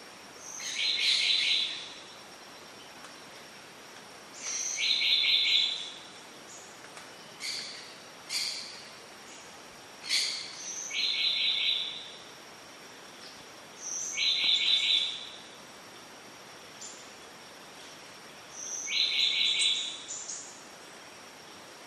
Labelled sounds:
White-breasted Wood Wren (Henicorhina leucosticta)
- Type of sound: song